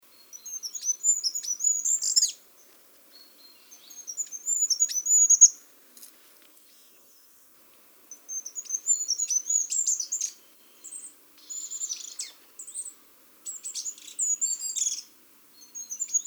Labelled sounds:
Goldcrest (Regulus regulus)
- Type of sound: song
- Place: Rotlia Stange, County of Hedmark, Norway
- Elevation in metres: 150
- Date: 2021-03-22 13:12